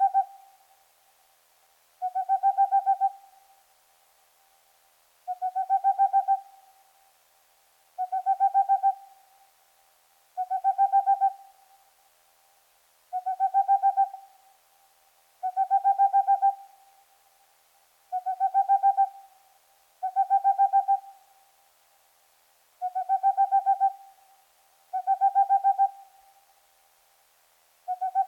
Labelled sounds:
Boreal Owl (Aegolius funereus)
- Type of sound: song